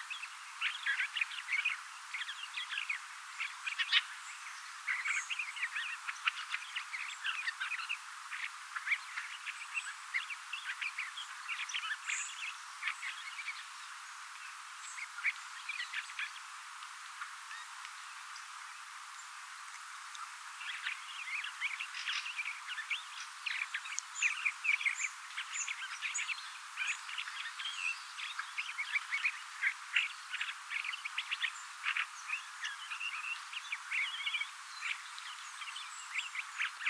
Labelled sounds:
Fieldfare (Turdus pilaris)